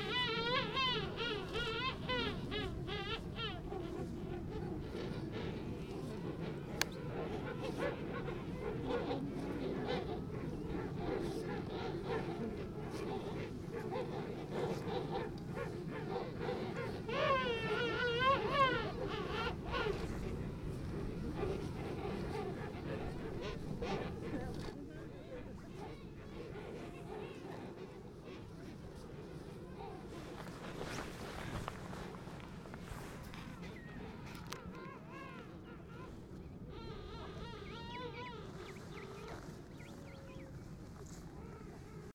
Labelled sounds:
King Penguin (Aptenodytes patagonicus)
- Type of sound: song